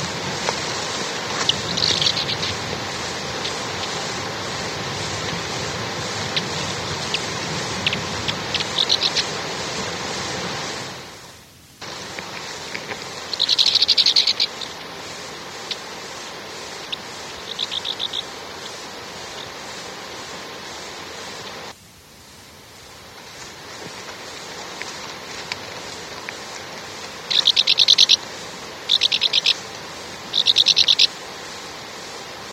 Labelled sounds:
Short-billed Miner (Geositta antarctica)
- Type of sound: flight call
- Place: Santa Cruz: Laguna de los Escarchados, Argentina
- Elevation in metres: 740
- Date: 1984-02-05
- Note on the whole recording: Gently rolling plain with short grass. Bird was collected (ZMUC 104195)